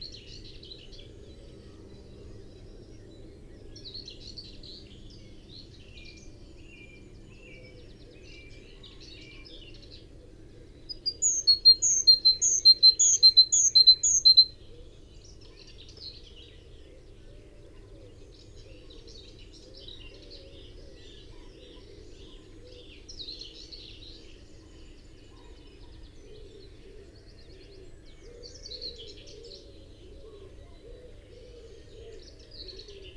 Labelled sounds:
Great Tit (Parus major)